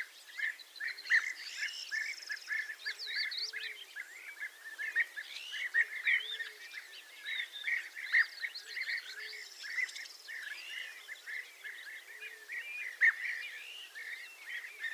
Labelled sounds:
European Bee-eater (Merops apiaster)